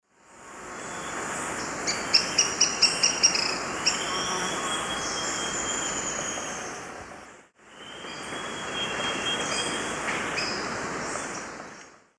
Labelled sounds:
Plumbeous-crowned Tyrannulet (Phyllomyias plumbeiceps)
- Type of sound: call, song
- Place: Napo: Volcán Sumaco, Ecuador
- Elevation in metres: 1700